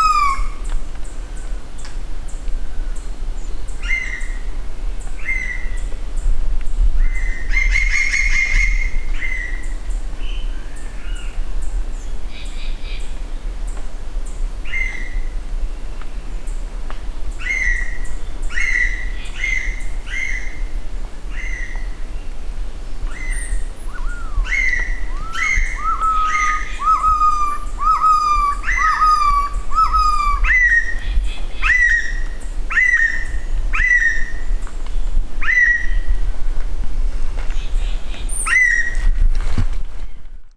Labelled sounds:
Golden-headed Quetzal (Pharomachrus auriceps)
- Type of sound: song